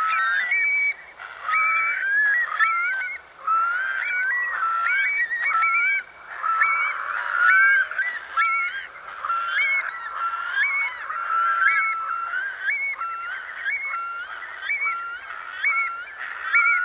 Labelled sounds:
Eurasian Curlew (Numenius arquata)
- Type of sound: call